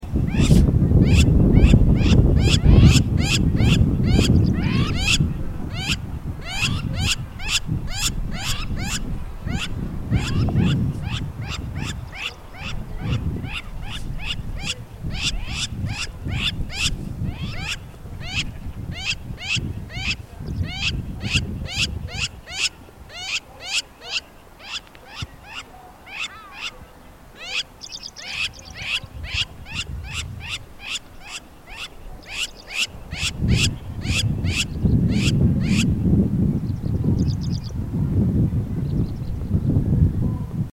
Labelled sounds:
Crowned Lapwing (Vanellus coronatus)
- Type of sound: call
- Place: Nyandarua, Kenya
- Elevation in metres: 2600
- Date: 2016-01-17 08:35
- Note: A pair of Crowned lapwings feeding at a farm